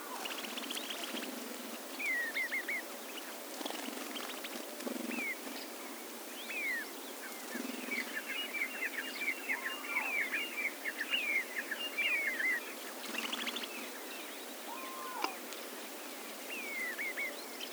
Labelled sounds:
Common Babbler (Argya caudata)